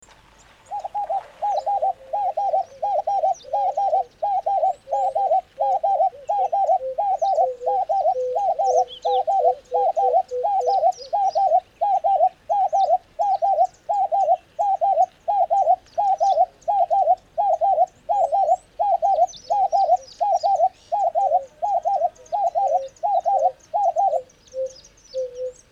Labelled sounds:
Vinaceous Dove (Streptopelia vinacea)
- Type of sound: song
- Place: Gambela, trail from the Metu road to the Baro River, Ethiopia
- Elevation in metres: 460
- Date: 2014-12-14 17:15
- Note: song from a bird perched high in a tall tree at the edge of disturbed secondary forest